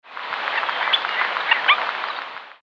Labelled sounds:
Warbling Doradito (Pseudocolopteryx flaviventris)
- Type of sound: de Mayo, Buenos Aires ? call
- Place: Est La Verdosa, Argentina
- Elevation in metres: 25
- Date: 2001-10-20